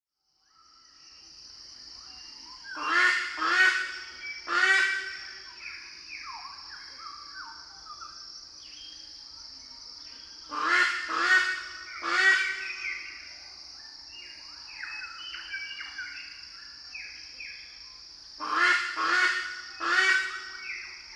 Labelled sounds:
Red-billed Brushturkey (Talegalla cuvieri)
- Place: near Malagufuk, Klasow Valley, Sorong, Papua Barat, Indonesia
- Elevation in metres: 100
- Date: 2019-08-21 06:00